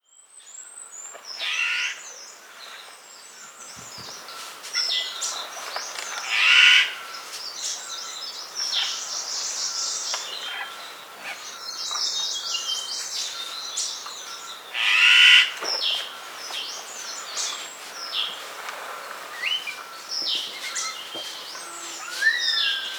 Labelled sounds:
Black-headed Jay (Garrulus lanceolatus)
- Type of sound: alarm call
- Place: Lalitpur (near Godawari), Bagmati, Central Development Region, Nepal
- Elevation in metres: 2120
- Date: 2023-03-26 08:14